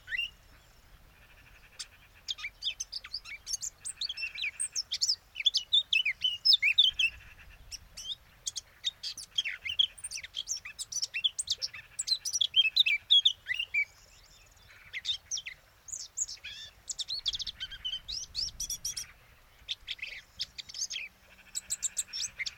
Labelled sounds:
Eurasian Blackcap (Sylvia atricapilla)
- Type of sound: song